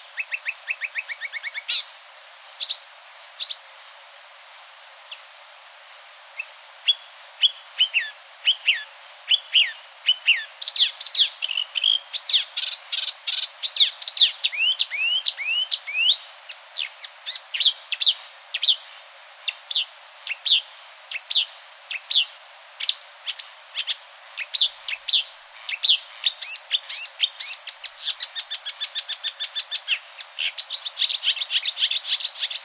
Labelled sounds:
Marsh Warbler (Acrocephalus palustris)